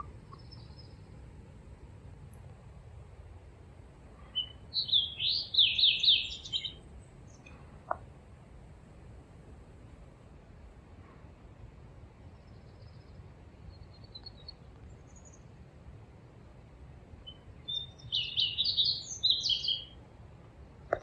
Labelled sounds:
Thick-billed Fox Sparrow (Passerella megarhyncha)
- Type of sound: song
- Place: Glenbrook, Douglas County, Nevada, United States
- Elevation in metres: 2200
- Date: 2021-07-06 07:00